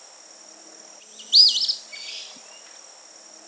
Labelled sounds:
Eastern Phoebe (Sayornis phoebe)
- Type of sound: call
- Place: Fort Drum Conservation Area, Okeechobee County, Florida, United States
- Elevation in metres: 10
- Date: 2020-02-19 17:30
- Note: Needing some help on this one. This bird was in some heavy vegetation on the side of a water filled ditch. It had called multiple times, all the same call, but this one is the only one I was able to record. It struck me as a flycatcher of some sort but I'm not sure. Thanks ahead of time for having a listen